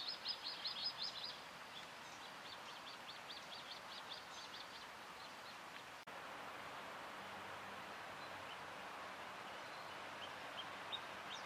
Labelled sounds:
Little Grebe (Tachybaptus ruficollis)
- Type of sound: begging call